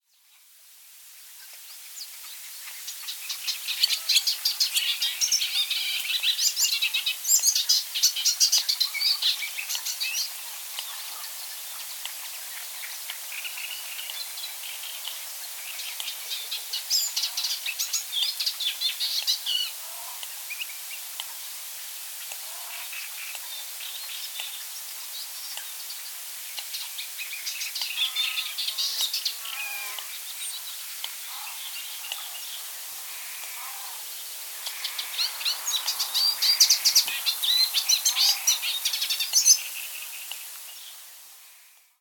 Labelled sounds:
Western Olivaceous Warbler (Iduna opaca)
- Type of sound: song
- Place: dehesa de abajo, puebla del río, sevilla, andalucía, Spain
- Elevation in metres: 10
- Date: 2019-04-25 11:00